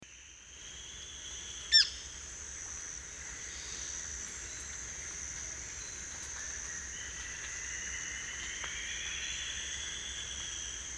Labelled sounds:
White-flanked Antwren (Myrmotherula axillaris)
- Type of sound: call
- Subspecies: axillaris
- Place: Chocopot, nw Paramaribo, Suriname
- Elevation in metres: 10
- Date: 2019-07-23 08:18